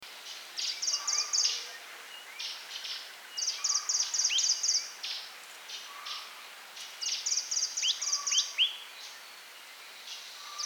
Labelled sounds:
Chapin's Apalis (Apalis chapini)
- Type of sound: song
- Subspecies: strausae
- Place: Iringa, Iringa Region, Tanzania
- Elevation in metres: 1900
- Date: 2017-10-03 09:09